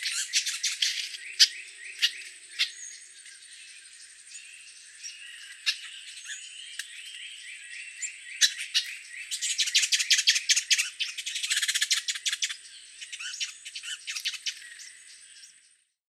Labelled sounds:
Scarlet-rumped Tanager (Ramphocelus passerinii)
- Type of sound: call